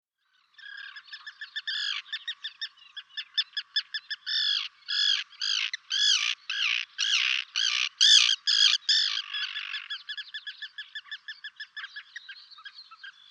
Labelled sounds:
Common Tern (Sterna hirundo)
- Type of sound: call
- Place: Achterhaven Zeebrugge, West-Vlaanderen, Belgium
- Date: 2007-05-20 11:10